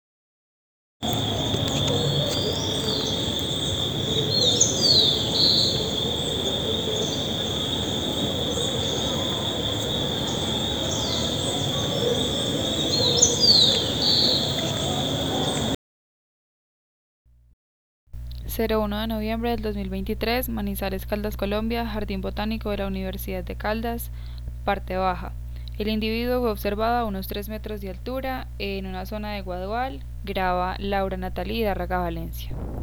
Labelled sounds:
Rufous-collared Sparrow (Zonotrichia capensis)
- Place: Manizales, Colombia
- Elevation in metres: 2160
- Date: 2023-11-01 13:00